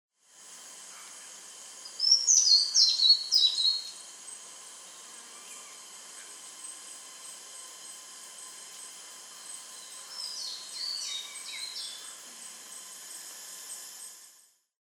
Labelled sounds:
Yellow-bellied Longbill (Toxorhamphus novaeguineae)
- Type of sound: call, calls
- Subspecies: novaeguineae
- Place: Right May (Abei) River, East Sepik Province, Papua New Guinea
- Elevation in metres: 160
- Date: 2017-12-01 16:50